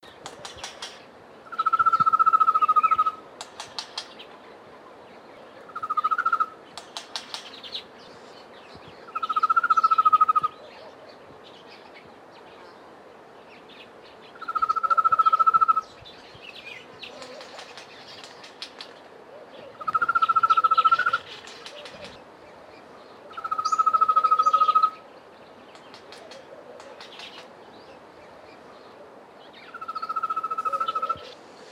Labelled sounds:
Olive Bushshrike (Chlorophoneus olivaceus)
- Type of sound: song
- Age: adult
- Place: Makana Local Municipality (near Grahamstown), Western District, Eastern Cape, South Africa
- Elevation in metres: 600
- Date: 2020-03-30 09:00
- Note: Bird calling while foraging in trees in a suburban garden in autumn